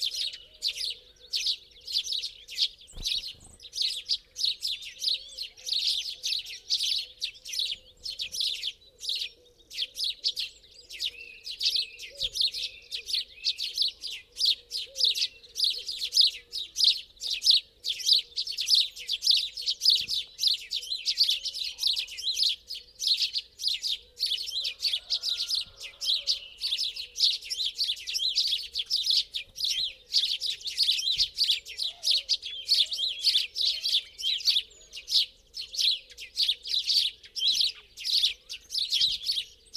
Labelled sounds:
House Sparrow (Passer domesticus)
- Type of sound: call